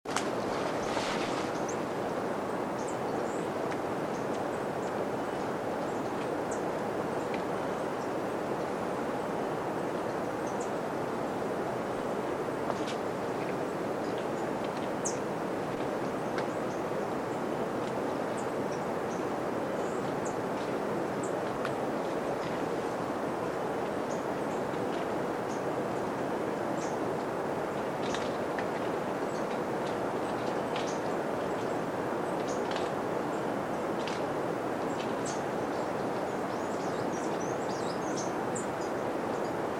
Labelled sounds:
Emerald-bellied Puffleg (Eriocnemis aline)
- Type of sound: song
- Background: Henicorhina leucophrys (BSA-16620)
- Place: Reserva Los Yalcones, vereda La Castellana, El Palmar, Interfluvio Quebrada El Palmar - Rio Balseros, Colombia
- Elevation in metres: 2400
- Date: 2002-08-15